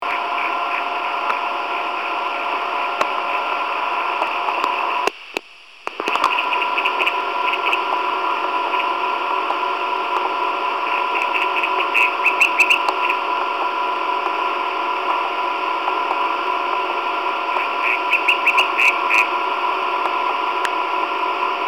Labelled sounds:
Flavescent Bulbul (Pycnonotus flavescens)
- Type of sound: call
- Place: Kanpetlet (near Mkyai), Mindat, Chin State, Myanmar
- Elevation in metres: 2700
- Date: 2017-01-25 16:30